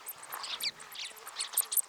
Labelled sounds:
Blyth's Pipit (Anthus godlewskii)
- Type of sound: flight call
- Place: Ögiy, Ulziit, Arkhangai, Mongolia
- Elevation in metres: 1300
- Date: 2022-09-09 08:00